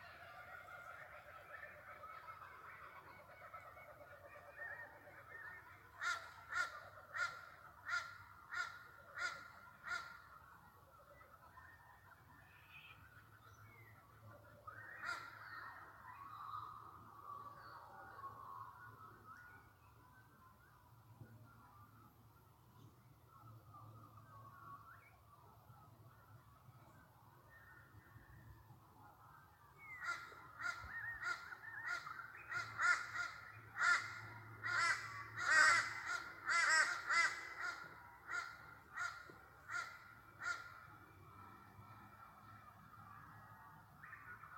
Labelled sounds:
Torresian Crow (Corvus orru)
- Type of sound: call